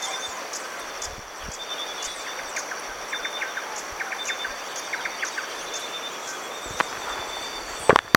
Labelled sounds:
Thrush-like Wren (Campylorhynchus turdinus)
- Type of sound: song
- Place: Cord. Kutukú, Patuca, Morona-Santiago, Ecuador
- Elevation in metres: 1500
- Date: 2018-01-20 16:30
- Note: Borde de bosque y potrero. Sonido amplificado